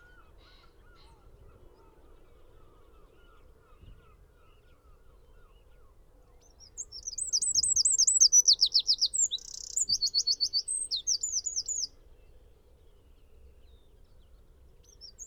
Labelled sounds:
Eurasian Wren (Troglodytes troglodytes)
- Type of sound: song